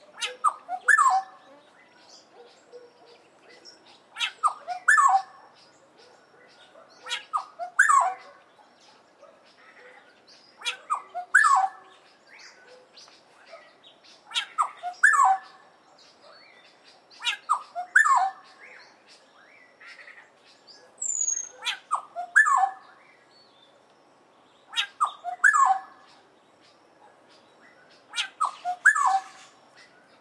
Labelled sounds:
Black-headed Oriole (Oriolus larvatus)
- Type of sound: song